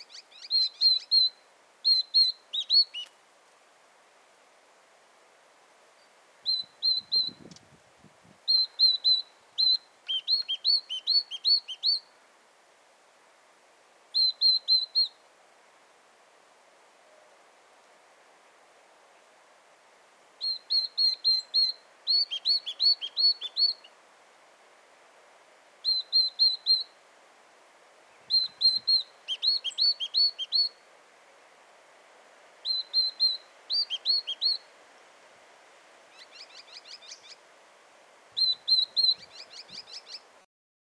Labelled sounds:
Masked Gnatcatcher (Polioptila dumicola)
- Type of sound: song